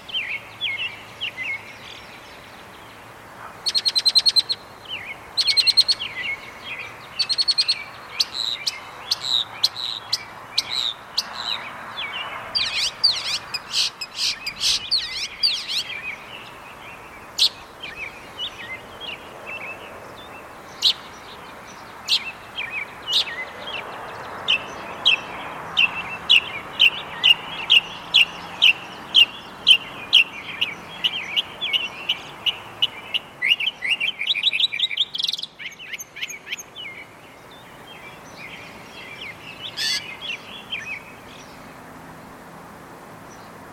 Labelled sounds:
Northern Mockingbird (Mimus polyglottos)